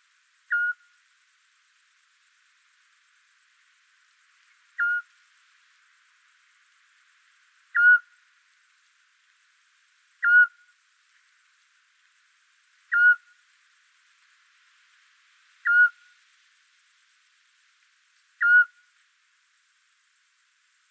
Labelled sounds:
Eurasian Scops Owl (Otus scops)
- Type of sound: song